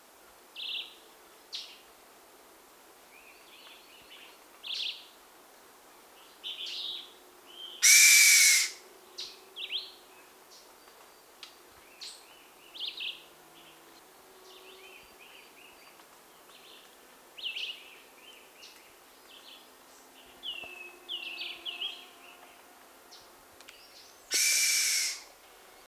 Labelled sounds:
Yellow-throated Woodpecker (Piculus flavigula)
- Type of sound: call